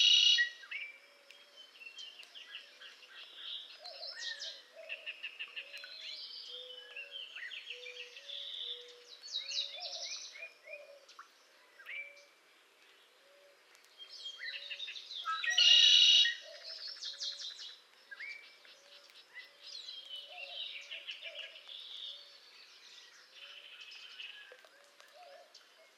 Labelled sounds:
Red-winged Blackbird (Agelaius phoeniceus)